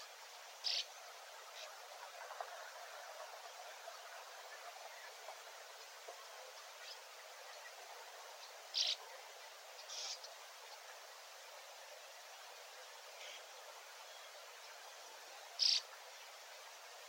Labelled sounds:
Sand Martin (Riparia riparia)